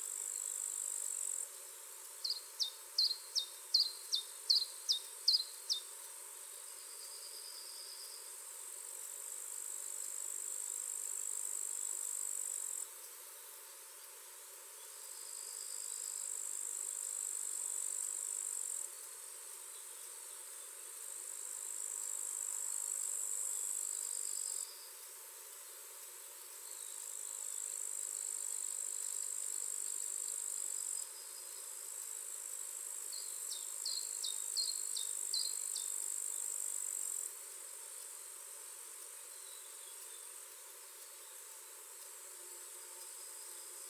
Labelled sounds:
Common Chiffchaff (Phylloscopus collybita)
- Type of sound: song